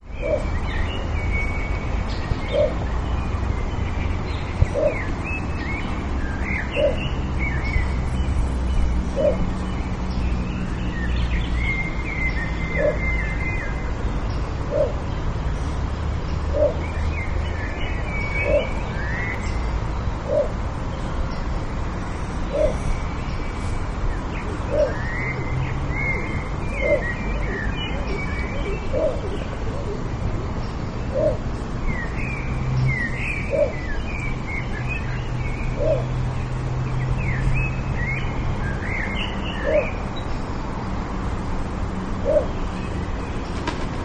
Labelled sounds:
Little Bittern (Ixobrychus minutus)
- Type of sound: song
- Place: Watermael-Boitsfort, Brussels, Belgium
- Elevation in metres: 80
- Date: 2013-05-15 21:00
- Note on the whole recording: Olympus LS-11 + Audacity (Amplification + noise reduction)